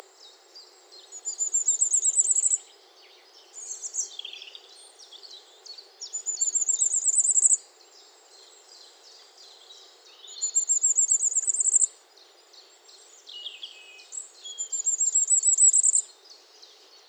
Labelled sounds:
Common Firecrest (Regulus ignicapilla)
- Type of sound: song
- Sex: male
- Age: adult
- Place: Arrondissement d'Argentan (near Champsecret), Orne, Normandy, France
- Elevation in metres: 260
- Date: 2024-03-20 12:07